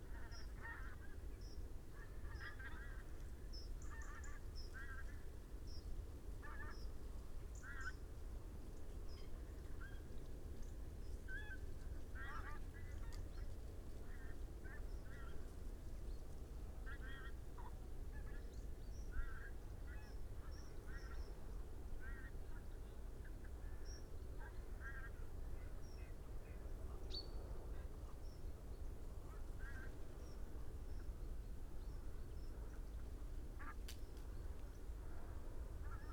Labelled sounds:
Pink-footed Goose (Anser brachyrhynchus)